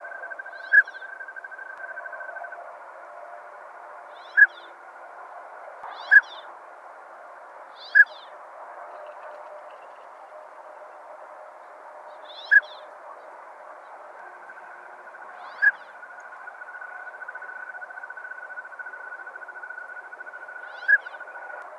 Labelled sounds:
Northern Pintail (Anas acuta)
- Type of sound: call, drake calls
- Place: Orbetello lagoon, Orbetello, Italy
- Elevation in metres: 0
- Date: 2010-03-15 19:30